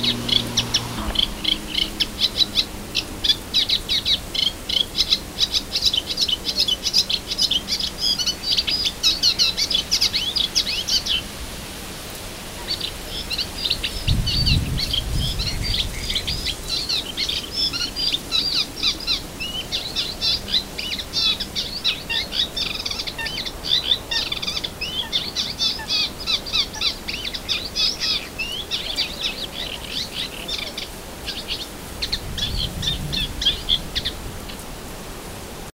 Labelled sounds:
Eurasian Reed Warbler (Acrocephalus scirpaceus)
- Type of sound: song